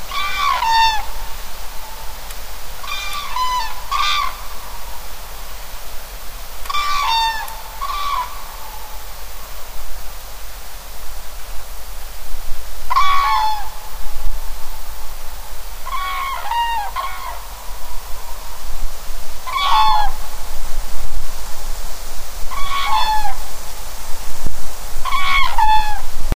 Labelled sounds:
Common Crane (Grus grus)